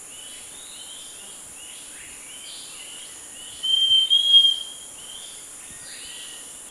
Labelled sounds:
Spot-necked Babbler (Stachyris strialata)
- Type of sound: song
- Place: Ban Krang, KM 15-18, Kaeng Krachan NP, Phetchaburi, Thailand
- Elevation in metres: 320
- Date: 2014-03-14 08:30